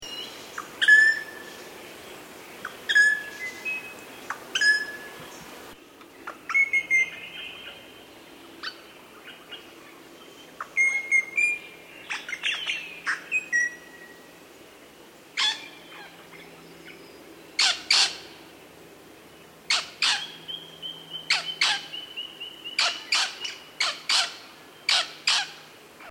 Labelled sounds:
Crimson Rosella (Platycercus elegans)
- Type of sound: call
- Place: Sunny Corner, NSW, Australia
- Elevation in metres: 1203
- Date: 1995-10-17 06:48
- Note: bell calls, then harsh calls before flight (2 cuts)